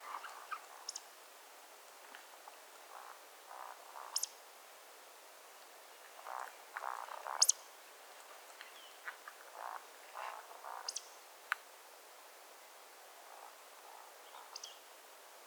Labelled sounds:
Eurasian Woodcock (Scolopax rusticola)
- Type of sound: song
- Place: Stolowe Mts. National Park, Kłodzko County, Lower Silesian Voivodeship, Poland
- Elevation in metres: 700
- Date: 2020-04-05 20:10